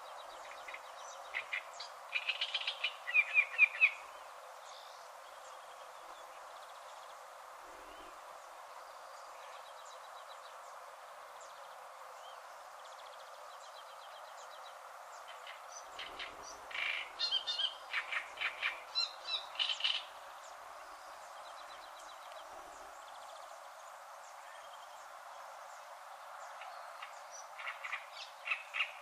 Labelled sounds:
Great Reed Warbler (Acrocephalus arundinaceus)
- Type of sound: song